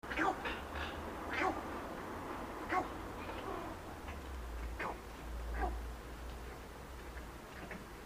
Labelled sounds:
Northern Bald Ibis (Geronticus eremita)
- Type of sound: call
- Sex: female, male
- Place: frontera, cádiz, andalucía, Spain
- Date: 2017-03-01